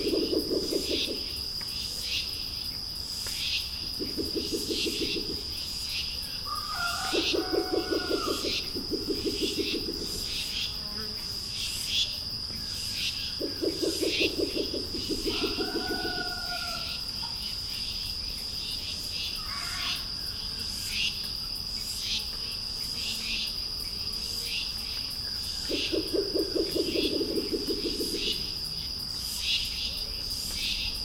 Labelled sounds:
Spectacled Owl (Pulsatrix perspicillata)
- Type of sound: song